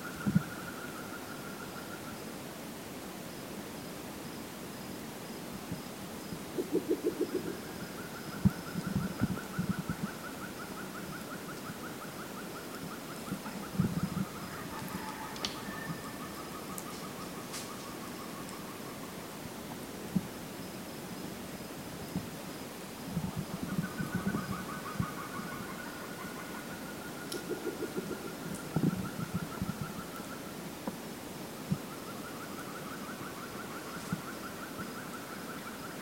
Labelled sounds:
Spectacled Owl (Pulsatrix perspicillata)
- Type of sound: song